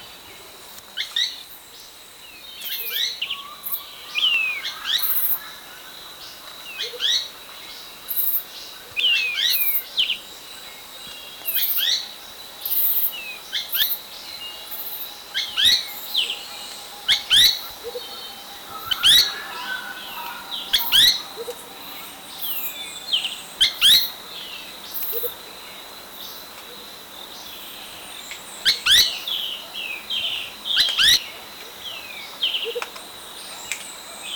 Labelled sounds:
Azara's Spinetail (Synallaxis azarae)
- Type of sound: song